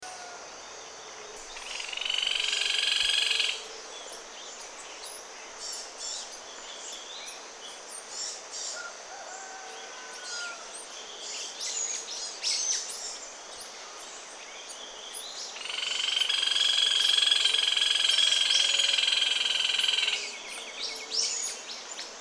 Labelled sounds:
Grey-crowned Woodpecker (Colaptes auricularis)
- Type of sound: song
- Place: Sierra de Miahuatlán--La Soledad, Oaxaca, Mexico
- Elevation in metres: 1200
- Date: 2015-03-26 07:57